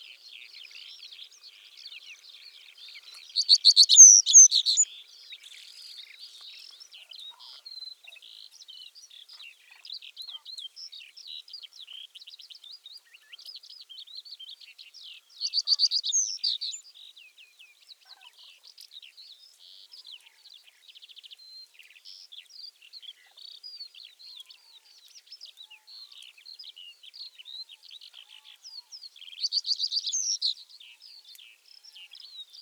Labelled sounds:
Common Reed Bunting (Emberiza schoeniclus)
- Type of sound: song